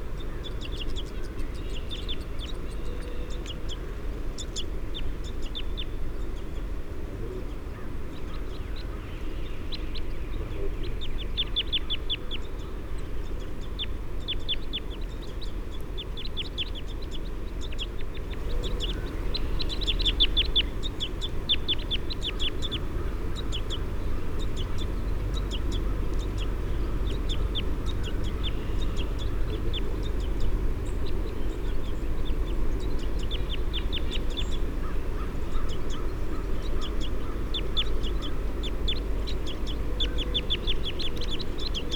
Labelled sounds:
Red Crossbill (Loxia curvirostra)
- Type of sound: call